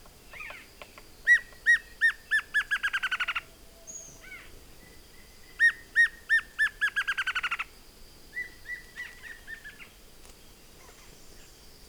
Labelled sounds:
Plain Antvireo (Dysithamnus mentalis)